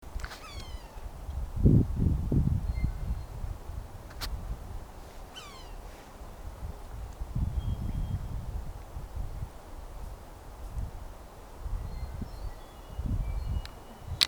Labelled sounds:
Yellow-bellied Sapsucker (Sphyrapicus varius)
- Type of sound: call
- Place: Carretera al Nor-oeste de Rancho Ebenezer, Departamento de Francisco Morazán, Honduras
- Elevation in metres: 1700
- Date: 2018-03-17 11:30